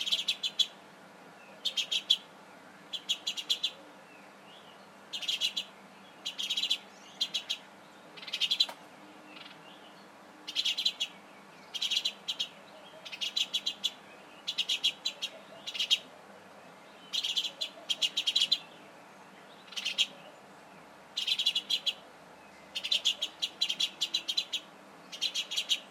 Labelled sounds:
House Sparrow (Passer domesticus)
- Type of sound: alarm call